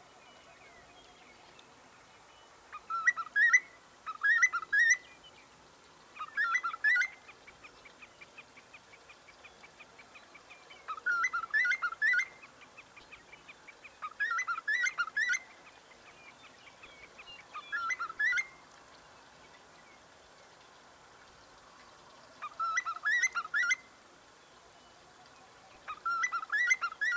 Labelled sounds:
Willet (Tringa semipalmata)
- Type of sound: song